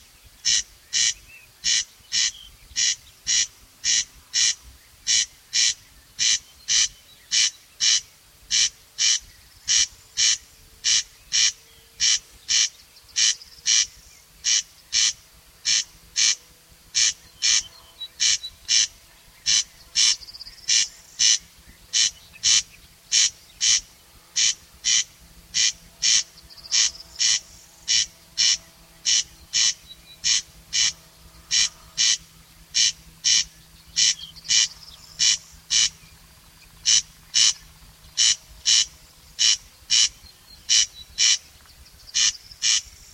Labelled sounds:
Corn Crake (Crex crex)
- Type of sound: song